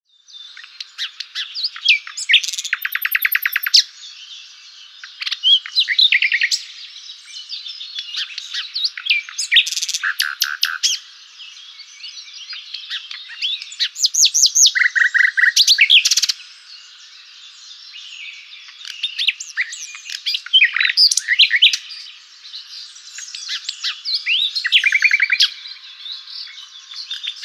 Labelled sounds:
Common Nightingale (Luscinia megarhynchos)
- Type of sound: song
- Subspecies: megarhynchos
- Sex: male
- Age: adult
- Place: Gmina Rzepin (near Rzepin), słubicki, lubuskie, Poland
- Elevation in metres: 50
- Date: 2021-04-21 08:00